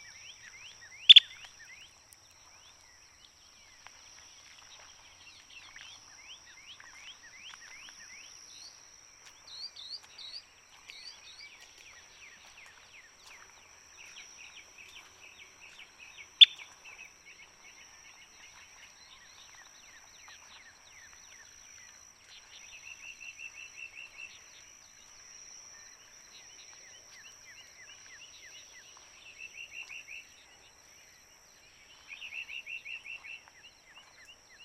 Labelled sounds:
Wilson's Plover (Charadrius wilsonia)
- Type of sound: call